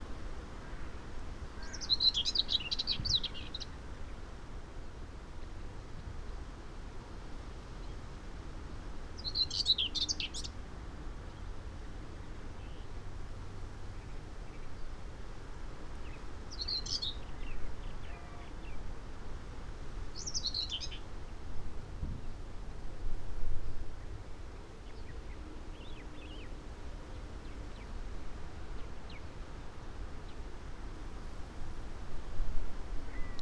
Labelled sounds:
Common Whitethroat (Curruca communis)
- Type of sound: song
- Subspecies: communis
- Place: Ryedale District (near West Lutton), North Yorkshire, England, United Kingdom
- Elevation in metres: 150
- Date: 2019-07-22 07:45